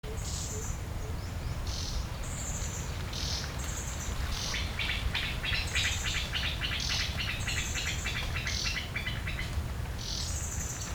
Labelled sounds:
Taiga Flycatcher (Ficedula albicilla)
- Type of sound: call
- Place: tp. Nha Trang, Khánh Hòa, Vietnam
- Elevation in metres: 240
- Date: 2016-01-09 08:30